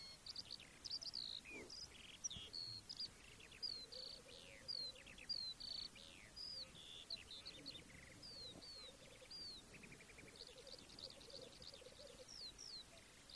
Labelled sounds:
Black Grouse (Lyrurus tetrix)
- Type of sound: song